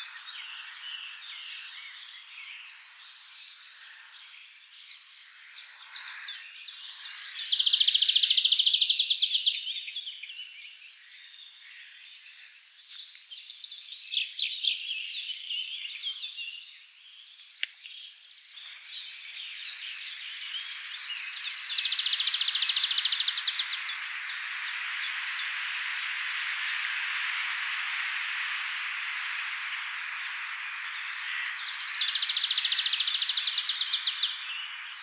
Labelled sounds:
Tree Pipit (Anthus trivialis)
- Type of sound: song